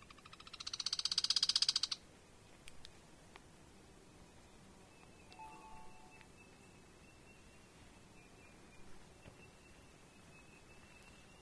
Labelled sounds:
Flammulated Treehunter (Thripadectes flammulatus)
- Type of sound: song